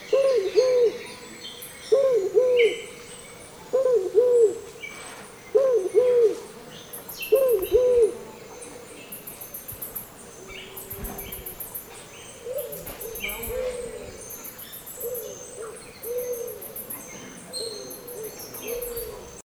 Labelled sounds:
Scaly-naped Pigeon (Patagioenas squamosa)
- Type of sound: song